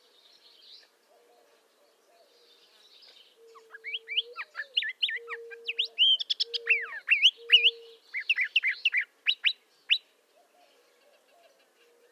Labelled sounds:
Curve-billed Thrasher (Toxostoma curvirostre)